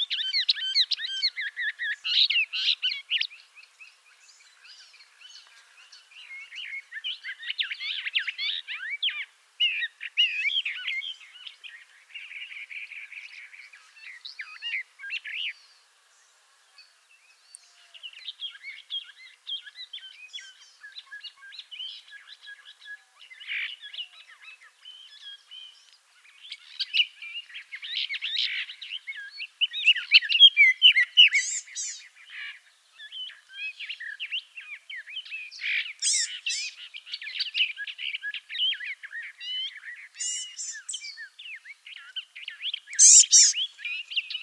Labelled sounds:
Grey Thrasher (Toxostoma cinereum)